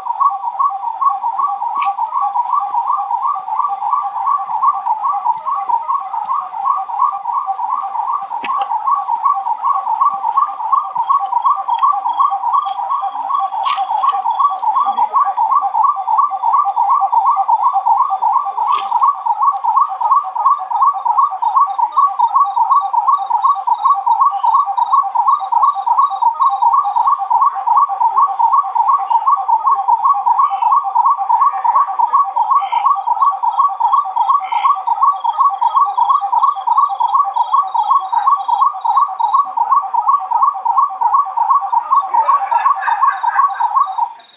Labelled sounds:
Spot-winged Wood Quail (Odontophorus capueira)
- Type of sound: song